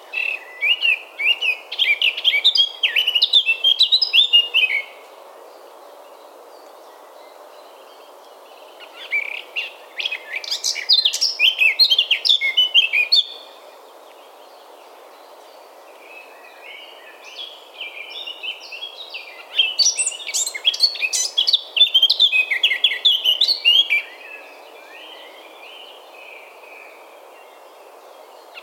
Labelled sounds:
Eurasian Blackcap (Sylvia atricapilla)
- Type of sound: song